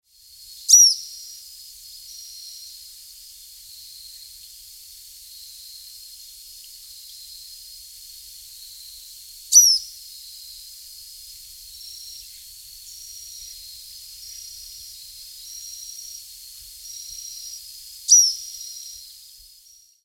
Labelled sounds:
Social Flycatcher (Myiozetetes similis)
- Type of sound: song
- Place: Yacutinga Lodge, Andresito, Misiones, Argentina
- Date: 2003-03-19